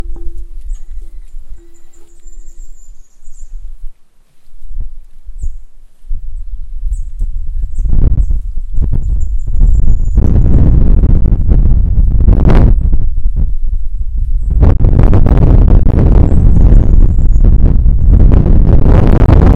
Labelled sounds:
Masked Flowerpiercer (Diglossa cyanea)
- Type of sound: song
- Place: Angostura, Antioquia, Colombia
- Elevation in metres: 2700
- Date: 2016-04-13 07:30
- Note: One individual seen on forest edge with many epiphytes. Also were present in the place Diglossa caerulescens and Diglossa sittoides. Wind noise at end. Recording distance was aprox 8 meters